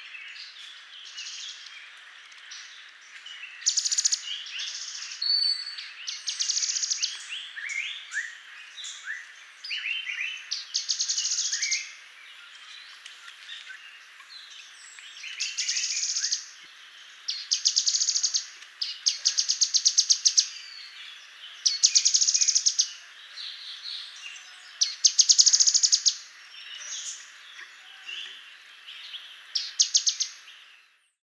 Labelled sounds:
Grey-headed Canary-flycatcher (Culicicapa ceylonensis)
- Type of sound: call